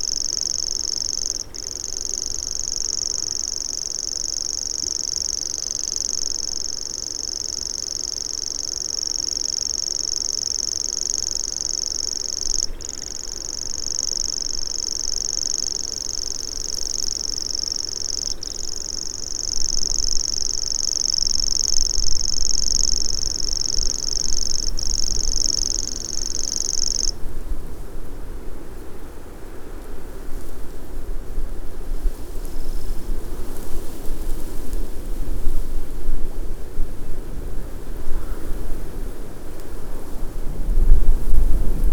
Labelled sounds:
Common Grasshopper Warbler (Locustella naevia)
- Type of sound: song